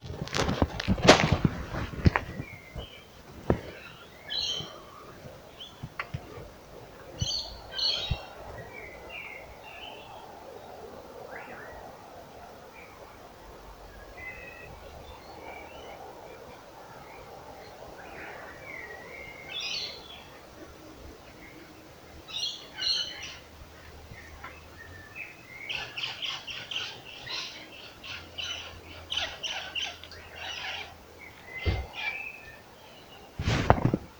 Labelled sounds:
Common Blackbird (Turdus merula)
- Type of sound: call, flight call, song
- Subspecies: merula
- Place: Faulconbridge, Blue Mountains City Council, New South Wales, Australia
- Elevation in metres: 480
- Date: 2018-11-11 18:48